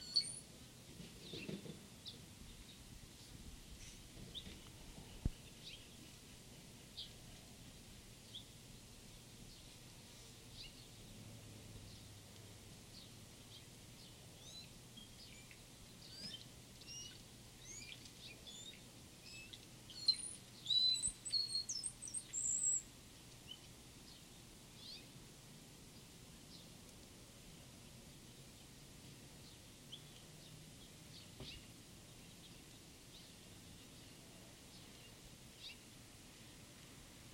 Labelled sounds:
Bronzed Cowbird (Molothrus aeneus)
- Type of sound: song